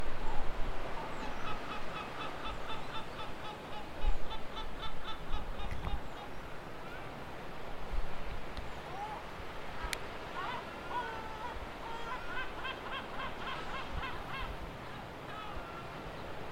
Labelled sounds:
Yellow-legged Gull (Larus michahellis)
- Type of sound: call
- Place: Baix Empordà (near Begur), Girona, Catalunya, Spain
- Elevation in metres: 90
- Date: 2020-07-05 11:30